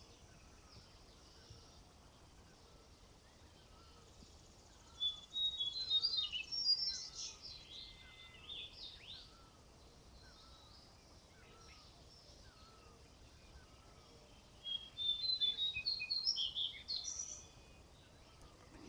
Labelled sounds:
Lesser Shortwing (Brachypteryx leucophris)